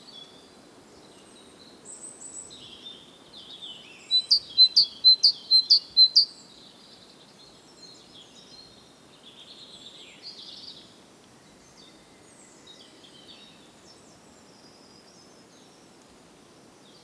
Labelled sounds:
Great Tit (Parus major)
- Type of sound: song